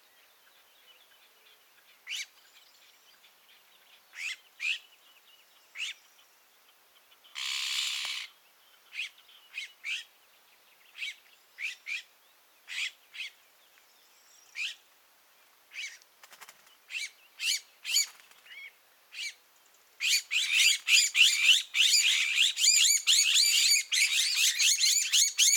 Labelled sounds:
Iberian Magpie (Cyanopica cooki)